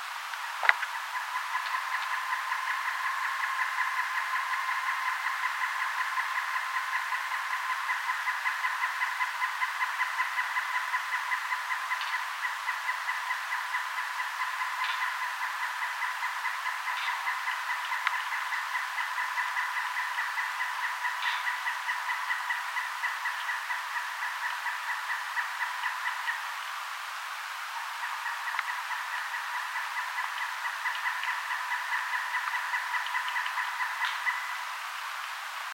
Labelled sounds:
Pileated Woodpecker (Dryocopus pileatus)
- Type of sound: call